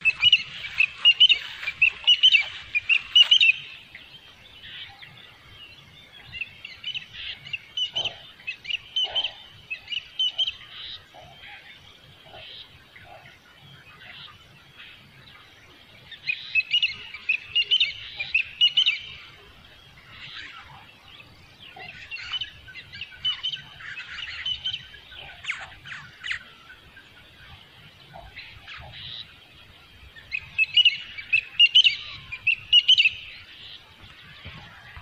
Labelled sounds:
Shelley's Francolin (Scleroptila shelleyi)
- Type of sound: song
- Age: adult
- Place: Mandegee farm, oloitoktok, Kenya
- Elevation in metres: 1500
- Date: 2021-01-27 18:52
- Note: two birds responding to each other